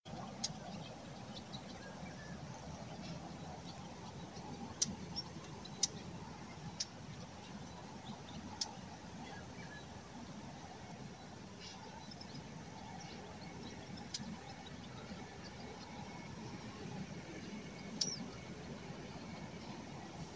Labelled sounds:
Marsh Warbler (Acrocephalus palustris)
- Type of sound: call
- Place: Gundinci, Općina Gundinci, Brodsko-posavska županija, Croatia
- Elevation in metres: 80
- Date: 2021-07-23 07:00